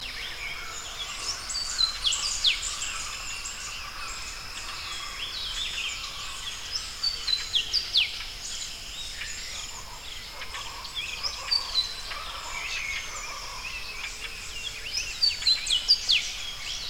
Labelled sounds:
Black-faced Grosbeak (Caryothraustes poliogaster)
- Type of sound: song
- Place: Uxpanapa road, Vera Cruz, Mexico
- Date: 2001-03-18 06:45
- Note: ID certainty 100%. (Archiv. tape 124 side A track 3 seq. B)